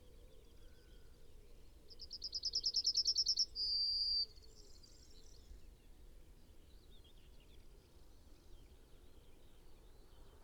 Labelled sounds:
Yellowhammer (Emberiza citrinella)
- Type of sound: song